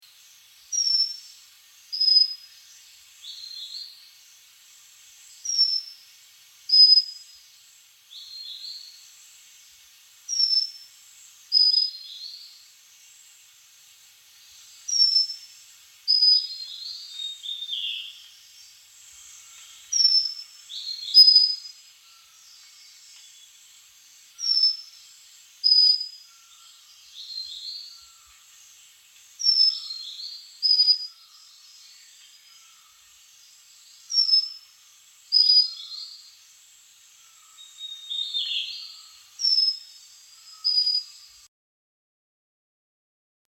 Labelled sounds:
Pygmy Cupwing (Pnoepyga pusilla)
- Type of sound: song
- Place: Mount Lang Bian, Vietnam
- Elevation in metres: 2500